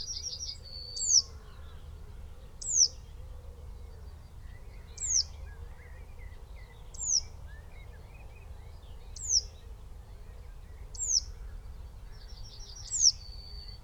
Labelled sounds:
Western Yellow Wagtail (Motacilla flava)